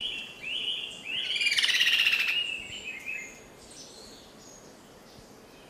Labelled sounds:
Buff-throated Foliage-gleaner (Automolus ochrolaemus)
- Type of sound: song
- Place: Rancho Naturalista, Costa Rica
- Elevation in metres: 950
- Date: 2019-02-13 06:00